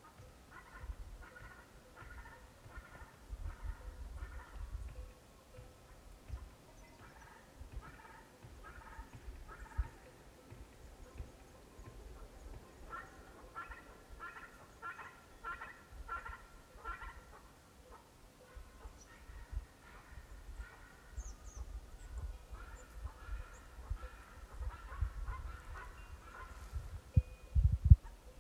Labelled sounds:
White Eared Pheasant (Crossoptilon crossoptilon)
- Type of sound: call